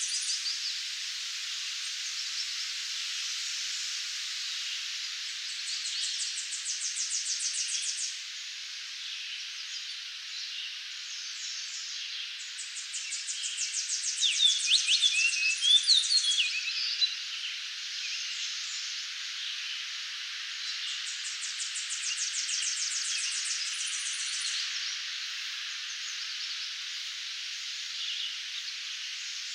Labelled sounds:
Red Fox Sparrow (Passerella iliaca)
- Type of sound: song